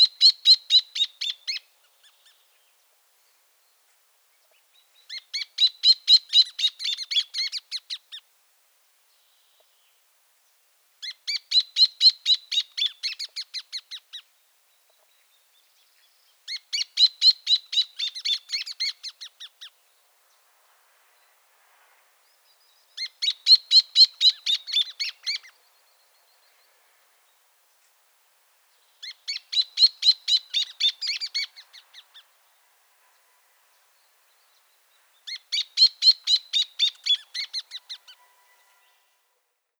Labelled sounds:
Streak-fronted Thornbird (Phacellodomus striaticeps)
- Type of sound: song